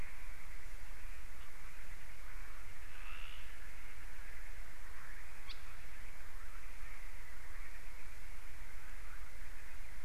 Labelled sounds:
Spotted Crake (Porzana porzana)
- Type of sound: nocturnal flight call
- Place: Arrondissement d'Arles (near Arles), Bouches-du-Rhone, Provence-Alpes-Côte d'Azur, France
- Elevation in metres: 0
- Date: 2024-04-07 01:30